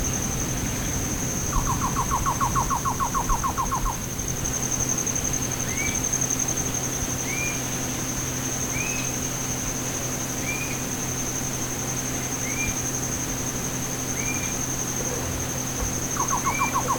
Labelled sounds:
Cocha Antshrike (Thamnophilus praecox)
- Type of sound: song
- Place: La Selva Lodge, Sucumbios/Napo, Ecuador
- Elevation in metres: 230
- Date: 1991-02-12